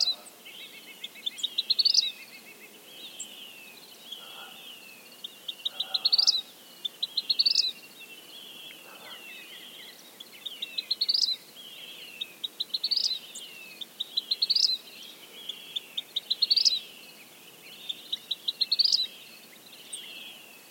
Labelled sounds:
Vermilion Flycatcher (Pyrocephalus obscurus)
- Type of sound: song